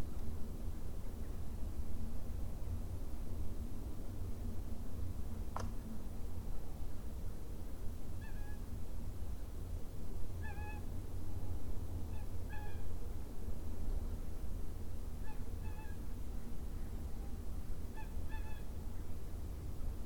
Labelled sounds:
Eurasian Coot (Fulica atra)
- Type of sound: nocturnal flight call